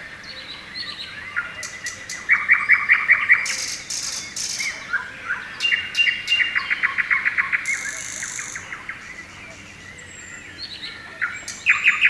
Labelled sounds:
Thrush Nightingale (Luscinia luscinia)
- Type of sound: song